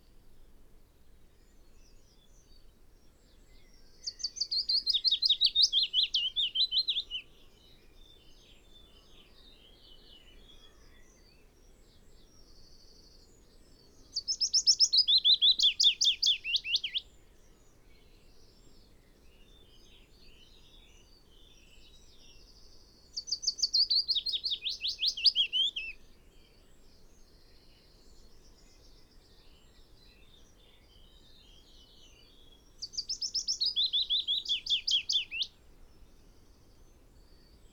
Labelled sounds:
Willow Warbler (Phylloscopus trochilus)
- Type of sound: song